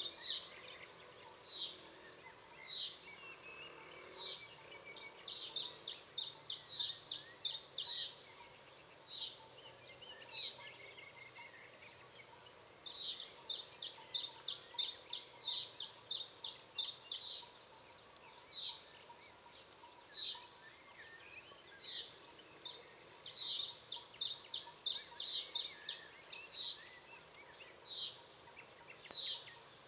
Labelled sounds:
Common Chiffchaff (Phylloscopus collybita)
- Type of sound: song